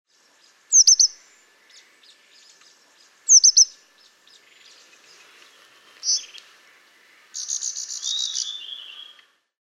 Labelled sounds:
Rufous-vented Yuhina (Yuhina occipitalis)
- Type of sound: call
- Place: Upper Mandala road, Arrunachal Pradesh, India
- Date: 2018-04-05 10:00